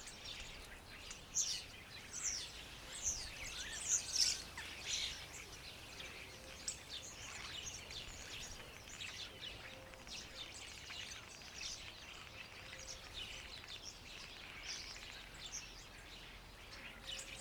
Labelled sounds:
Common Starling (Sturnus vulgaris)
- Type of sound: call